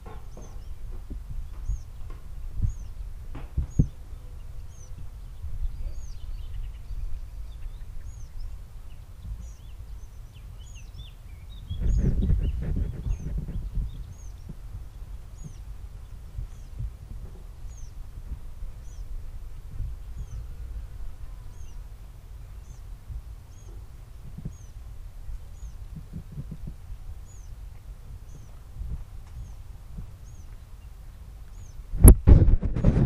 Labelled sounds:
European Crested Tit (Lophophanes cristatus)
- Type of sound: call